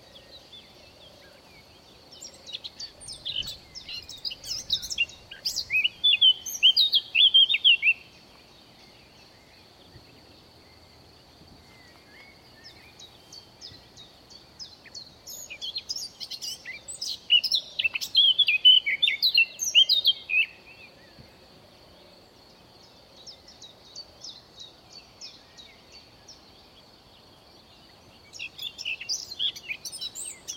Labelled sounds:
Eurasian Blackcap (Sylvia atricapilla)
- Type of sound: song